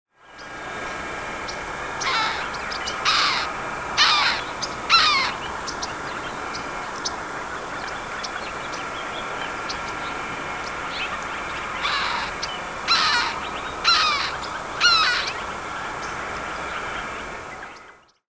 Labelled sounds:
Cooper's Hawk (Accipiter cooperii)
- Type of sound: call
- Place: Otay Lakes, San Diego Co., California, United States
- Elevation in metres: 140
- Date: 2018-01-27 16:38